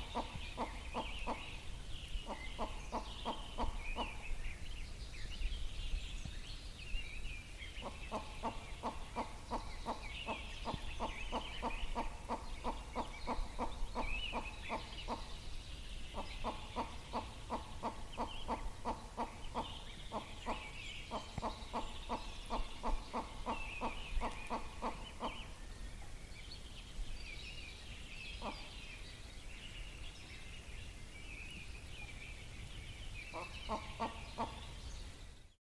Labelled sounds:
Western Capercaillie (Tetrao urogallus)
- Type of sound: call